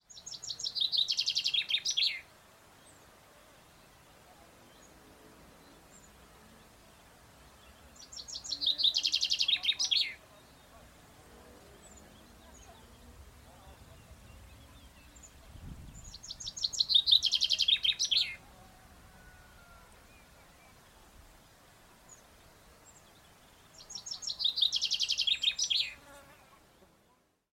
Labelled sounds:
Common Chaffinch (Fringilla coelebs)
- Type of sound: song
- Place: Corno de Bico, Paredes de Coura, Viana do Castelo, Portugal
- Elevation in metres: 850
- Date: 2022-06-12 10:32